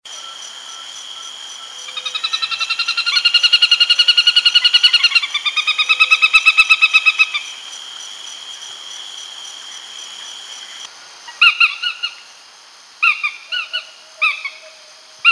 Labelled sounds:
Orange-breasted Falcon (Falco deiroleucus)
- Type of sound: call, song, calls
- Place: Rio Tapajós, Apuí, Amazonas, Brazil
- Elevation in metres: 107
- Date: 2008-03-12 8:40